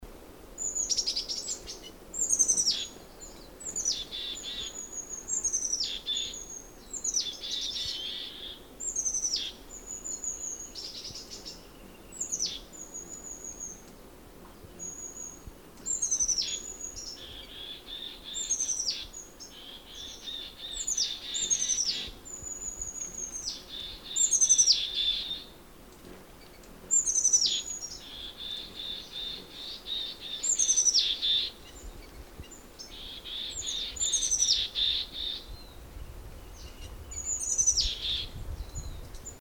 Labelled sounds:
Mountain Chickadee (Poecile gambeli)
- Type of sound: call
- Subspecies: atratus
- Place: Los Manzanos, Sierra San Pedro Martir, Baja California, Mexico
- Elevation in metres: 1700
- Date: 2006-05-08 15:45